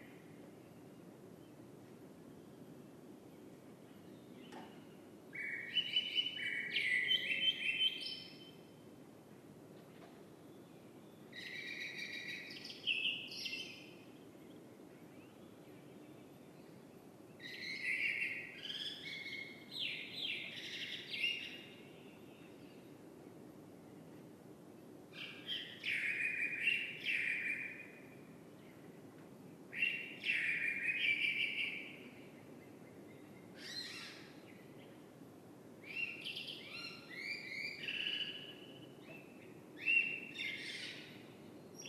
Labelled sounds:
Chinese Blackbird (Turdus mandarinus)